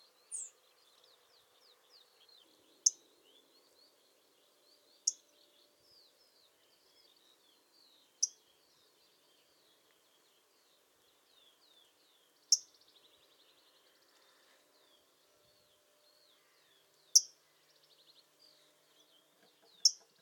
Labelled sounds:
Yellowhammer (Emberiza citrinella)
- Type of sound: alarm call, call
- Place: Saint-Lucien, Yvelines, Île-de-France, France
- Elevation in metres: 150
- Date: 2020-06-13 10:00